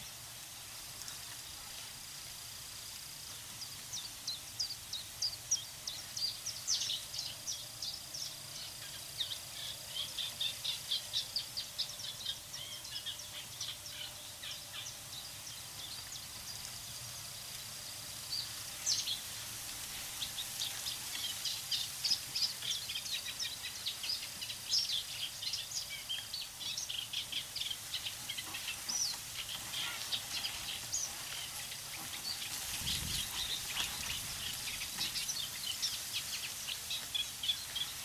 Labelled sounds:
African Reed Warbler (Acrocephalus baeticatus)
- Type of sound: song